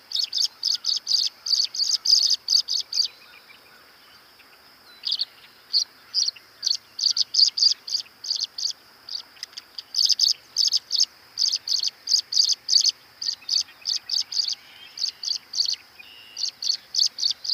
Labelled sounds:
Tree Swallow (Tachycineta bicolor)